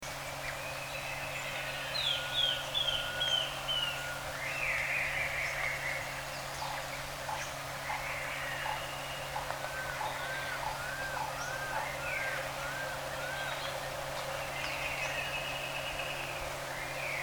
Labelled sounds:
Dusky-capped Woodcreeper (Lepidocolaptes fuscicapillus)
- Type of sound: song
- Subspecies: layardi
- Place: Parauapebas, Para, Brazil
- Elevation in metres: 440
- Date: 2020-03-02 07:00